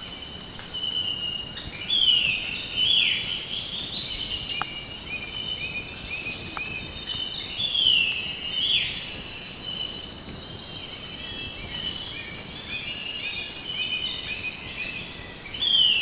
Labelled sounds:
Ringed Antpipit (Corythopis torquatus)
- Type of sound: song